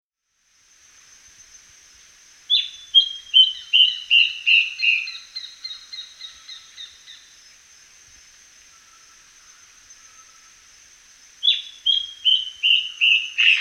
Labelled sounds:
Yellow-browed Antbird (Hypocnemis hypoxantha)
- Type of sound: song
- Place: Allpahuayo - Mishana Reserve, Loreto, Peru
- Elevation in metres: 120
- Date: 2010-07-20 6:45